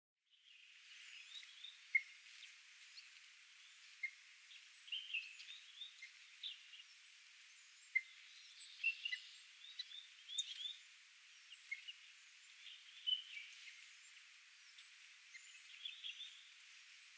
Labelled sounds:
Long-tailed Minivet (Pericrocotus ethologus)
- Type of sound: song
- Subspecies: ethologus
- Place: Heilongtan Park, Lijiang, Yunnan, China
- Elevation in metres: 2400
- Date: 2021-07-12 13:30